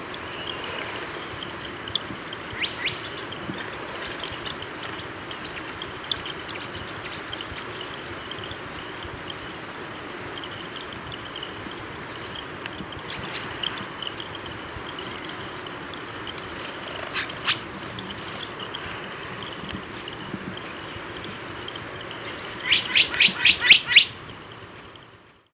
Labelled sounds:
Tit-like Dacnis (Xenodacnis parina)
- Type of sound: song